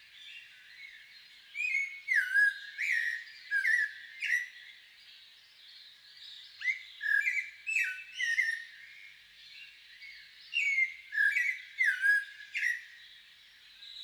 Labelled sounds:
Rufous-backed Thrush (Turdus rufopalliatus)
- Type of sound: song